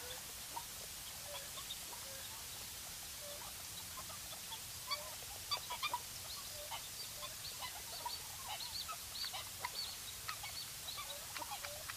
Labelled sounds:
Black-winged Stilt (Himantopus himantopus)
- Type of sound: call